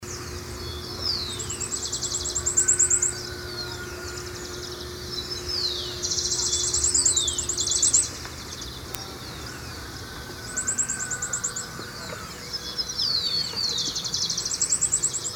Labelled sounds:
Fawn-breasted Tanager (Pipraeidea melanonota)
- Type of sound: song
- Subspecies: venezuelensis
- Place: Pichincha: La Buena Esperanza, Tumbaco, Ecuador
- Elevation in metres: 2300
- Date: 1994-02-09